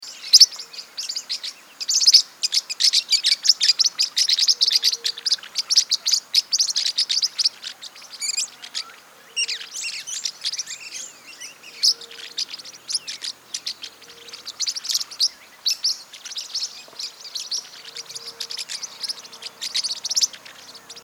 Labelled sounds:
Pacific Parrotlet (Forpus coelestis)
- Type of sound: call
- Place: Rio Ayampe, Santa Elena, Ecuador
- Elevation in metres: 160
- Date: 2018-04-07